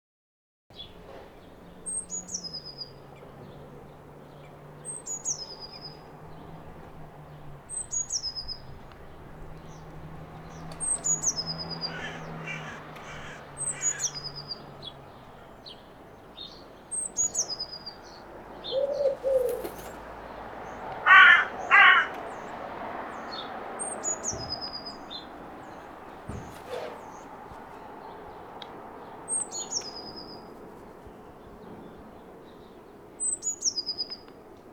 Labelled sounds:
Eurasian Blue Tit (Cyanistes caeruleus)
- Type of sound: song
- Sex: male
- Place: Great Britain (near Saint Mellons), Cardiff, Wales, United Kingdom
- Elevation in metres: 10
- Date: 2021-02-26 15:00
- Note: Bird singing from a tree at end of suburban garden. Recording filtered to remove background traffic noise etc